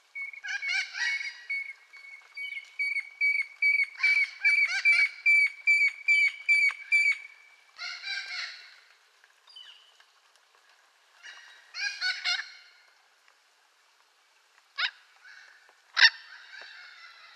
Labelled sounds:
Eared Quetzal (Euptilotis neoxenus)
- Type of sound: song